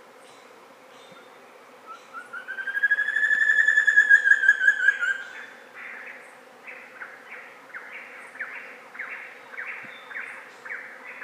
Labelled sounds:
Buff-throated Woodcreeper (Xiphorhynchus guttatus)
- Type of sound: song